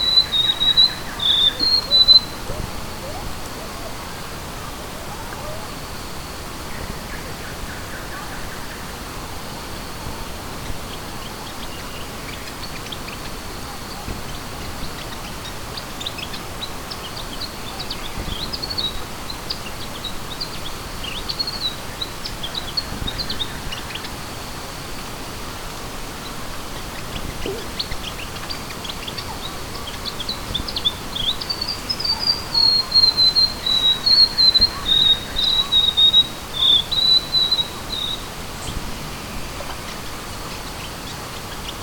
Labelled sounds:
Brown-breasted Gerygone (Gerygone ruficollis)
- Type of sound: song
- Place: Manyimbou, Arfak, Papua Barat, Indonesia
- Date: 1997-10-15 16:37